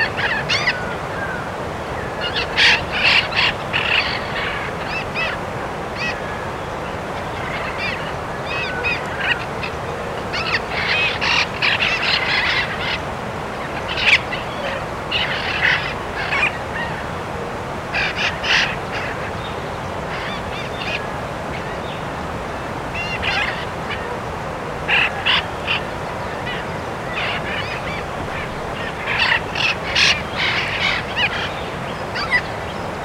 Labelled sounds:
Yellow-eared Parrot (Ognorhynchus icterotis)
- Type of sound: call